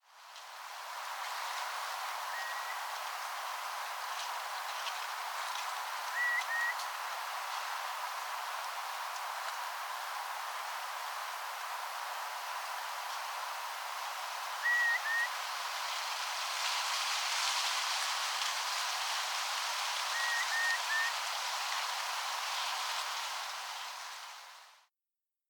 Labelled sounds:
Eurasian Curlew (Numenius arquata)
- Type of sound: nocturnal flight call
- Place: Stockholm, Stockholm Municipality, Stockholms län, Sweden
- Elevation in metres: 40
- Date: 2020-08-11 02:00